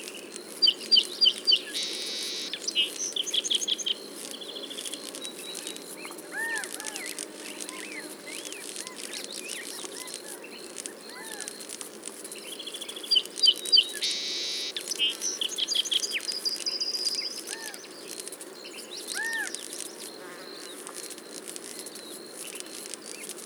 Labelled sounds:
Song Sparrow (Melospiza melodia)
- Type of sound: song